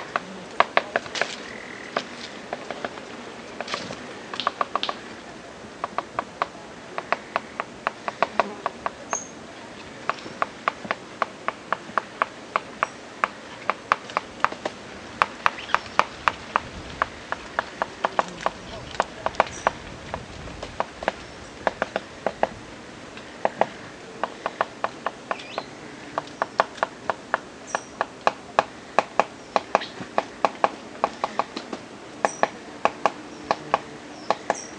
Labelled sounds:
Little Woodpecker (Veniliornis passerinus)
- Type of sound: drumming